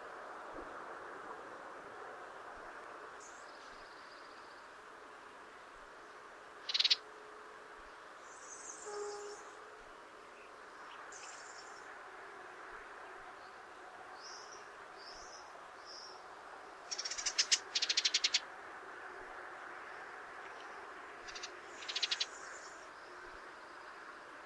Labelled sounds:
Melodious Warbler (Hippolais polyglotta)
- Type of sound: song